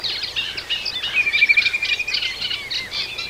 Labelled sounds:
Eurasian Whimbrel (Numenius phaeopus)
- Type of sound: alarm call
- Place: Mörkö, Södermanland, Sweden
- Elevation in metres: 0
- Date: 2020-05-15 09:22